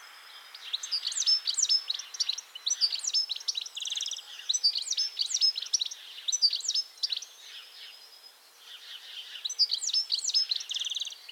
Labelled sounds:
European Goldfinch (Carduelis carduelis)
- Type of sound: song